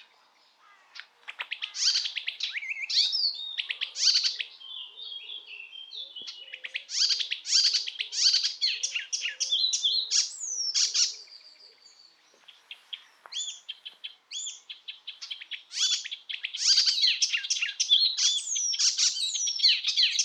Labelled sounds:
Icterine Warbler (Hippolais icterina)
- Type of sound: song